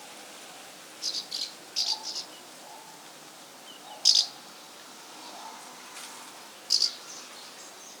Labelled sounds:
Common House Martin (Delichon urbicum)
- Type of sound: call, flight call
- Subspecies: urbicum
- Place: Knott End-on-Sea, Fylde, Lancashire, England, United Kingdom
- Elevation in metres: 0
- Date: 2020-08-09 09:20